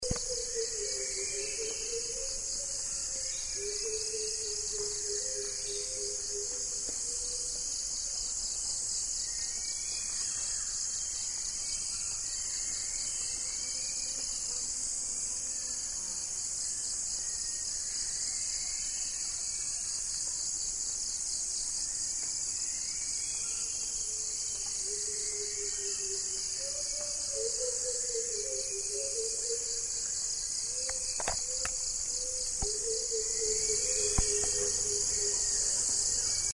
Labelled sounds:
Bay Coucal (Centropus celebensis)
- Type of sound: song
- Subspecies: celebensis
- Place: Pulau Batudaka, Togian Islands, nr Unauna, Indonesia
- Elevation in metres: 80
- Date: 2011-06-22 09:10